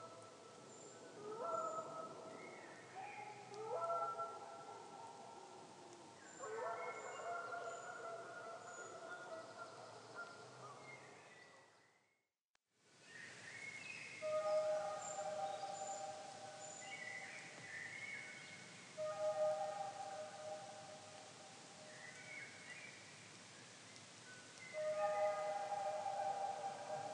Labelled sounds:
Whooper Swan (Cygnus cygnus)
- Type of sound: call